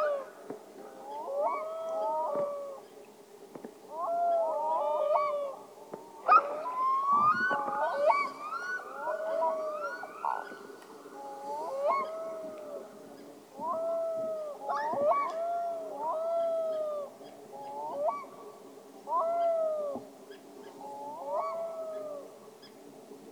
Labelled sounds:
Black-throated Loon (Gavia arctica)